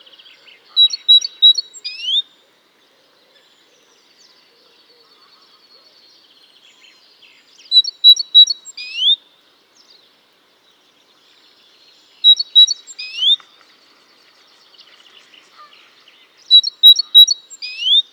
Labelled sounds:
Great Tit (Parus major)
- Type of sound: song